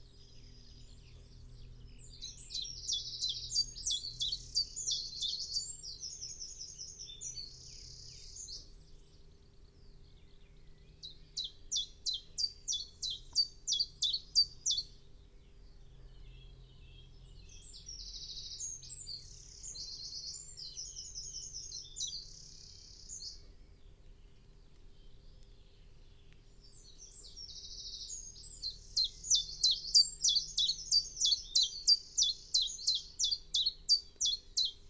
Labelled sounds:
Common Chiffchaff (Phylloscopus collybita)
- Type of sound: song